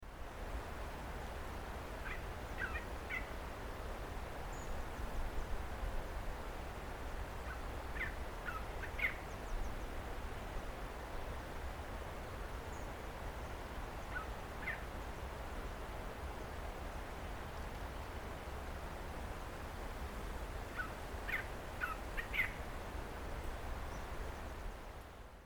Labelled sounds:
Olive-headed Greenbul (Arizelocichla olivaceiceps)
- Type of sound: song
- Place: Zomba plateau, Malawi
- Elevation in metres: 1600
- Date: 2009-04-26 06:30